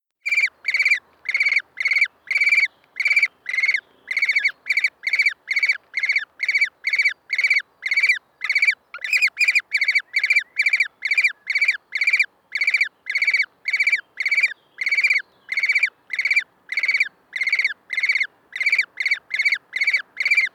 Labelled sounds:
Great Spotted Woodpecker (Dendrocopos major)
- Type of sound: begging call, hatchling or nestling
- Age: nestling
- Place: Lage Vuursche, Baarn, Utrecht, Netherlands
- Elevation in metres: 20
- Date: 2015-05-25 15:00